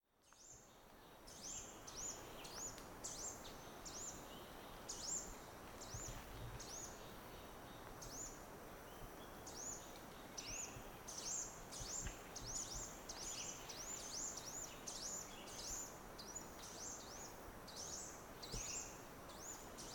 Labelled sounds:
Ruby-cheeked Sunbird (Chalcoparia singalensis)
- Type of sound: call
- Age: juvenile
- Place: Dong Nai, Tân Phú, Đồng Nai, Vietnam
- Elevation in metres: 120
- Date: 2019-12-26 09:30
- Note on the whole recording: Adult male and attendant juvenile being fed and following below canopy in bamboo. Almost all calls seem to come from the juvenile